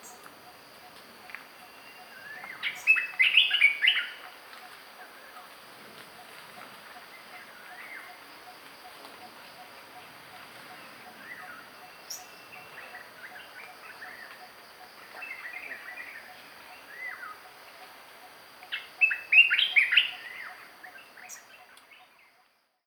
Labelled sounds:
Olive-winged Bulbul (Pycnonotus plumosus)
- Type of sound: song